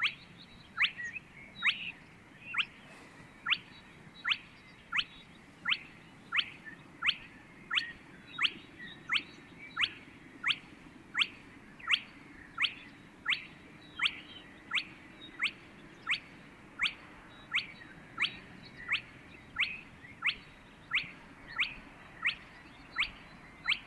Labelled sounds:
Spotted Crake (Porzana porzana)
- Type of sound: song